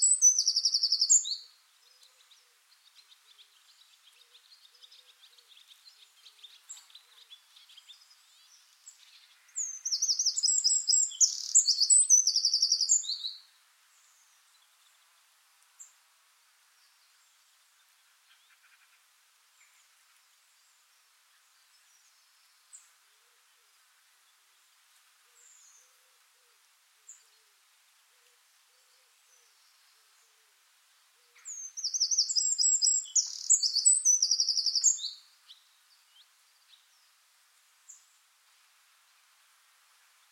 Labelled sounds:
Eurasian Wren (Troglodytes troglodytes)
- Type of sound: song